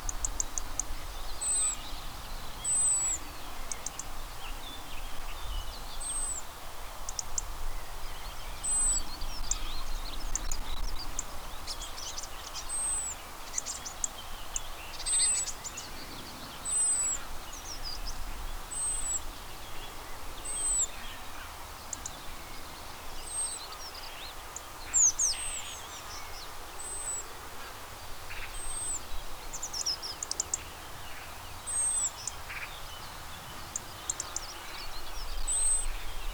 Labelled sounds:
European Robin (Erithacus rubecula)
- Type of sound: alarm call, hawk alarm/whistle
- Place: Welwyn Hatfield (near Hatfield), Hertfordshire, England, United Kingdom
- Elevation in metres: 80
- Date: 2023-06-11 07:58